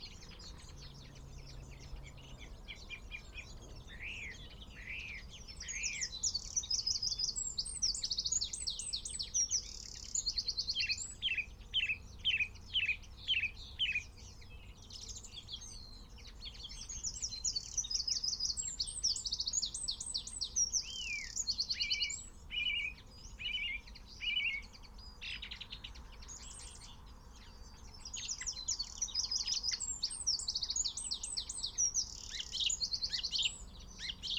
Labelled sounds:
Song Thrush (Turdus philomelos)
- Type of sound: song
- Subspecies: clarkei
- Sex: male
- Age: adult
- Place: Ryedale District, (near Helperthorpe), North Yorkshire, England, United Kingdom
- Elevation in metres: 90
- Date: 2021-05-21 07:27
- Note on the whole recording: Song thrush song ... pre-amped mini jack mics in SASS to Zoom H5 ... unattended extended recording ... time edited ... background noise